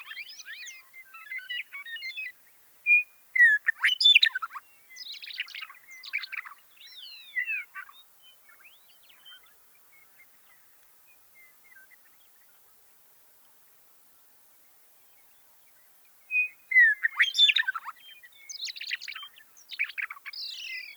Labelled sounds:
Western Meadowlark (Sturnella neglecta)